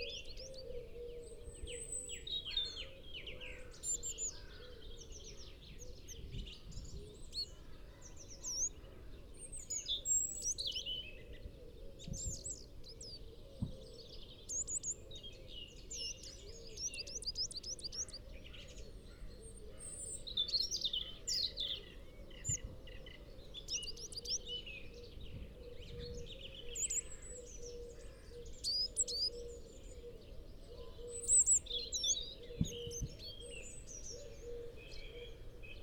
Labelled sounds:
Coal Tit (Periparus ater)